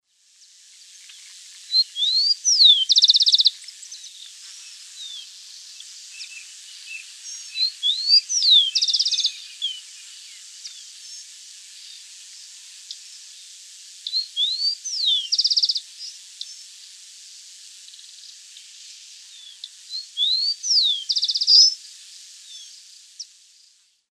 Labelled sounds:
Rufous-collared Sparrow (Zonotrichia capensis)
- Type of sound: song
- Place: Saladillo, Buenos Aires, Argentina